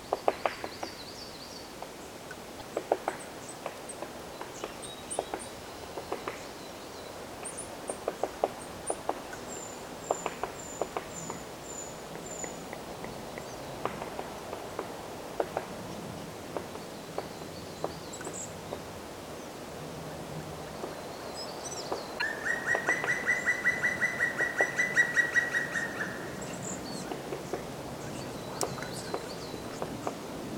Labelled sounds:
Black Woodpecker (Dryocopus martius)
- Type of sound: call